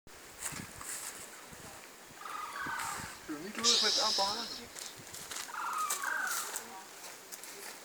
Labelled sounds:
Sarus Crane (Antigone antigone)
- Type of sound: call
- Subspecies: sharpii
- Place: Kuleaen Cheung Commune, Kuleaen, Preah Vihear Province, Cambodia
- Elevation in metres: 80
- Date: 2013-03-14 17:15
- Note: Pair with full grown young